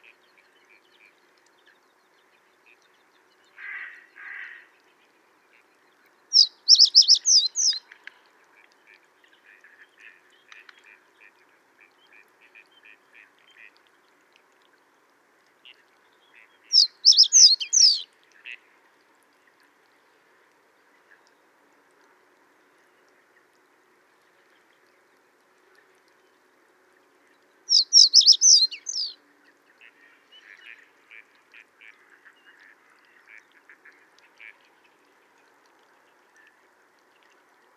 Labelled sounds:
Common Reed Bunting (Emberiza schoeniclus)
- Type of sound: song